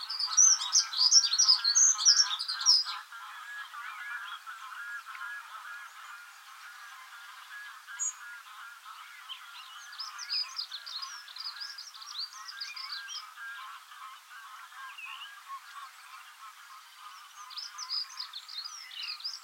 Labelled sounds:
Dunnock (Prunella modularis)
- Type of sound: song